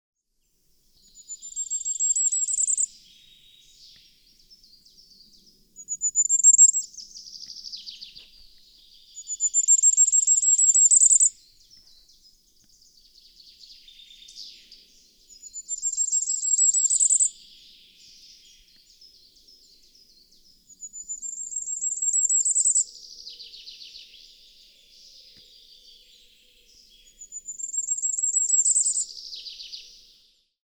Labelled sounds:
Common Firecrest (Regulus ignicapilla)
- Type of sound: song
- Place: Hoge Venen, Liége, Belgium
- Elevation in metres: 500
- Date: 2021-04-20 10:00